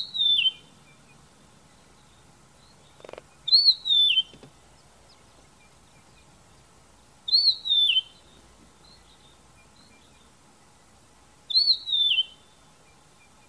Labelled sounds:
Rufous-naped Lark (Mirafra africana)
- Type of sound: song